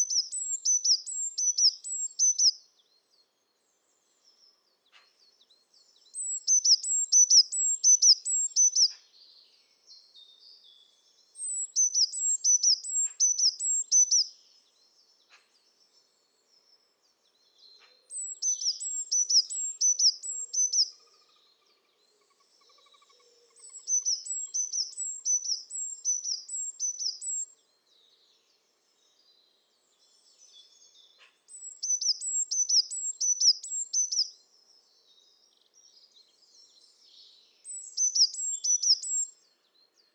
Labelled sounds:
Eurasian Blue Tit (Cyanistes caeruleus)
- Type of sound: song